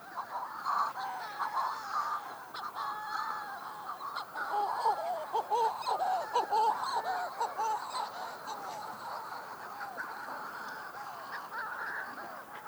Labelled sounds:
Manx Shearwater (Puffinus puffinus)
- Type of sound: Night flight calling